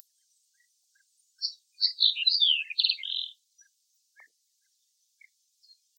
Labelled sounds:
Black-headed Bunting (Emberiza melanocephala)
- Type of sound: song
- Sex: male
- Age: adult
- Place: Bapska, Općina Ilok, Vukovarsko-srijemska županija, Croatia
- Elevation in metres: 130
- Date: 2021-05-30 09:00